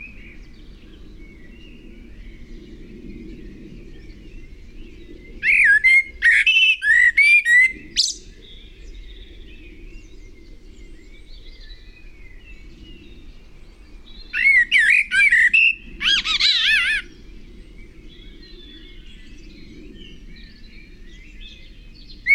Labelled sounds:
Common Blackbird (Turdus merula)
- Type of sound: song